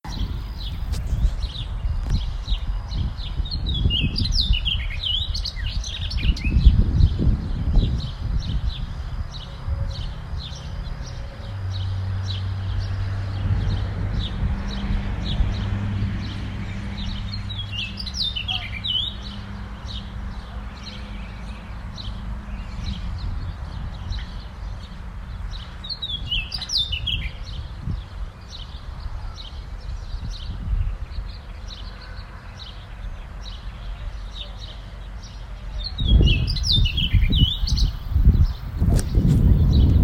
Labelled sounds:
Orchard Oriole (Icterus spurius)
- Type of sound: song
- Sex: male
- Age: adult
- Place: FM 126, Merkel, Taylor County, Texas, United States
- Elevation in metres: 550
- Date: 2020-05-28 09:00
- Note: Amplified. Urban type trees in a small town